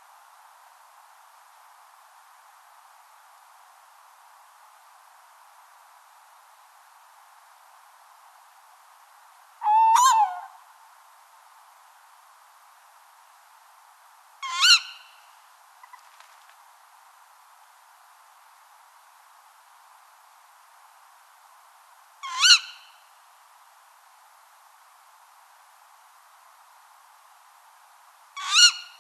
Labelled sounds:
Tawny Owl (Strix aluco)
- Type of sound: call